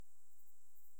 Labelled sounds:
Dark Bush-cricket (Pholidoptera griseoaptera)
- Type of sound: calling song
- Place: Vaals, Vijlen, Groenenweg, Netherlands
- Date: 2017-09-16 00:00